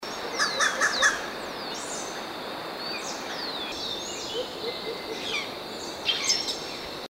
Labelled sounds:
Brown Jay (Psilorhinus morio)
- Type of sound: call
- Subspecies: morio
- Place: El Pelicano Lodge, Perez Zeledon, Costa Rica
- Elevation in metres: 1200
- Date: 2012-07-07